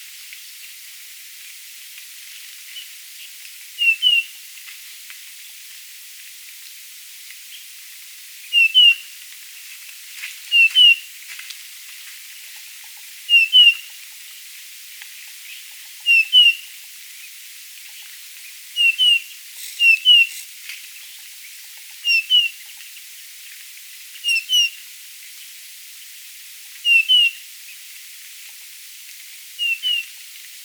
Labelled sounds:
Grey-headed Bullfinch (Pyrrhula erythaca)
- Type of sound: call